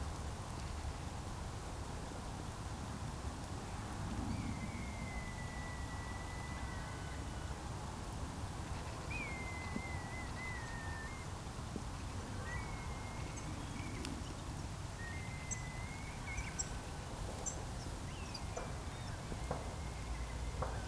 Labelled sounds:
Red Kite (Milvus milvus)
- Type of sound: call, flight call
- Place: Stupava, Malacky District, Bratislava Region, Slovakia
- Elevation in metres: 140
- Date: 2022-11-26 15:00